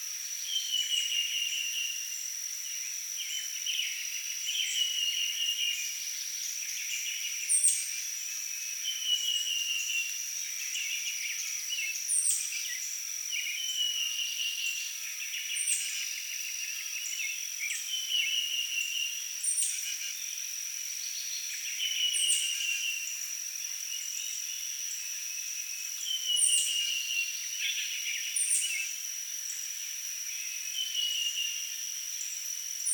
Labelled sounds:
Tufted Titmouse (Baeolophus bicolor)
- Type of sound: song
- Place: Hendrix Habitat - Fairview, Williamson County, Tennessee, United States
- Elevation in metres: 260
- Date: 2020-06-29 07:30